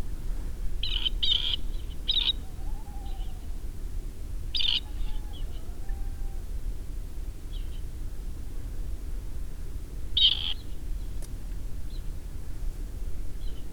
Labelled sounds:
Grey Partridge (Perdix perdix)
- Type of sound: call